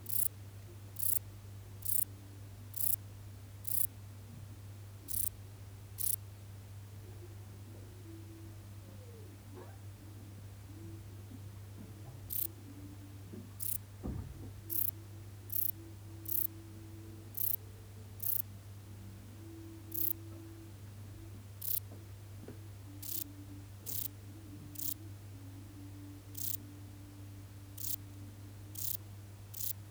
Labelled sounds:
Corsican Bush-cricket (Rhacocleis corsicana)
- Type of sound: calling song
- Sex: male
- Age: adult
- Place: Corsica, Col de Bavella, 2006-08-10, France
- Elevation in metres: 1300
- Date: 2006-08-16
- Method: studio recording
- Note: specimen D